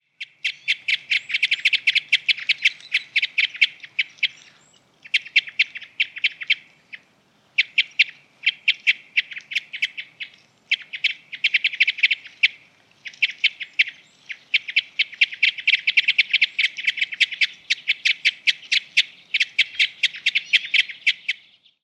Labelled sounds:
Parrot Crossbill (Loxia pytyopsittacus)
- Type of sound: excitement call
- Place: Norum, Robertsfors Ö, Robertsfors Municipality, Västerbottens län, Sweden
- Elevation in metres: 0
- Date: 2023-10-17 08:30